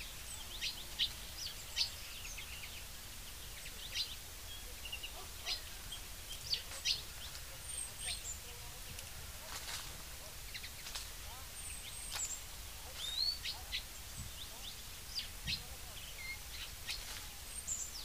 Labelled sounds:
Eurasian Tree Sparrow (Passer montanus)
- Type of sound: call